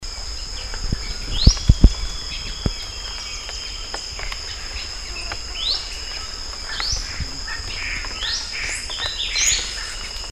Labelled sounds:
White-winged Shrike-Tanager (Lanio versicolor)
- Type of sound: call
- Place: Trairão, Para, Brazil
- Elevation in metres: 110
- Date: 2012-10-03 07:00